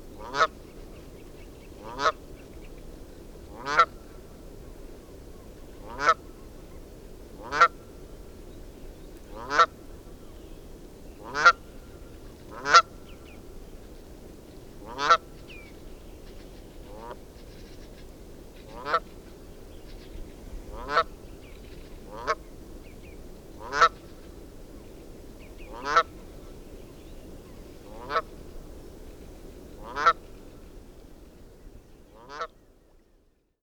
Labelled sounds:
Canada Goose (Branta canadensis)